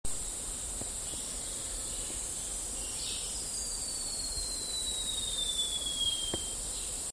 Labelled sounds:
Sharpbill (Oxyruncus cristatus)
- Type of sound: song
- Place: Araponga, Minas Gerais, Brazil
- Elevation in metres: 1367
- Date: 2013-03-31 10:00